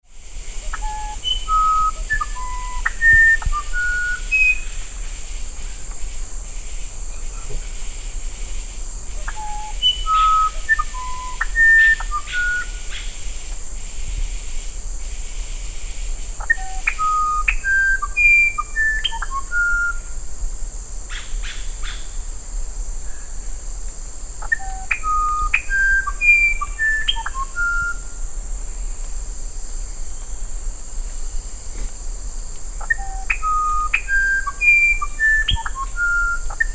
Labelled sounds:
Musician Wren (Cyphorhinus arada)
- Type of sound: song
- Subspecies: modulator
- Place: Pantiacolla Lodge, Manu, Madre de Dios, Peru
- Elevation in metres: 450
- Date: 2009-08-12 10:50